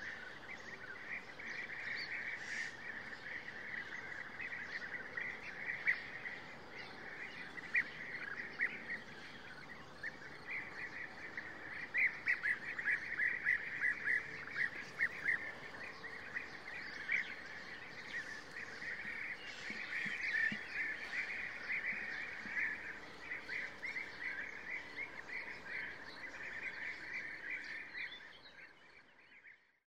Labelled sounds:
European Bee-eater (Merops apiaster)
- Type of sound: call